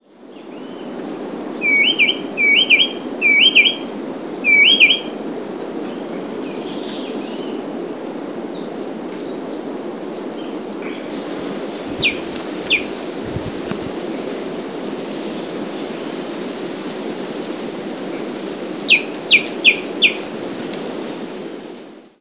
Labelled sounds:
Black-capped Becard (Pachyramphus marginatus)
- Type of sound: call
- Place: Fazenda Bolandeira, Comandatuba, Una, Bahia State, Brazil
- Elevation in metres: 10
- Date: 2014-01-27 09:00